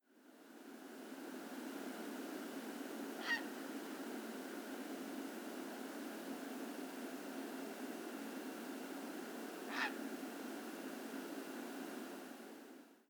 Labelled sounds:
Grey Heron (Ardea cinerea)
- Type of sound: flight call
- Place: Tychy Hetmańska (near Tychy), Tychy, śląskie, Poland
- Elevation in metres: 260
- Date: 2019-08-16 00:53
- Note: Nocturnal recording in the city, high pass filter 300 Hz 48 dB, ZOOM H1